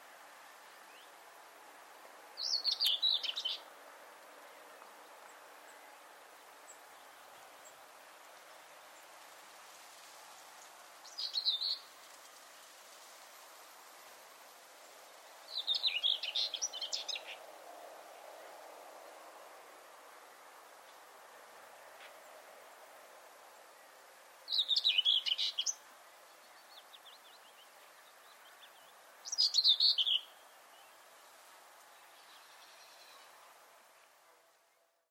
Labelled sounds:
Common Whitethroat (Curruca communis)
- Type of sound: song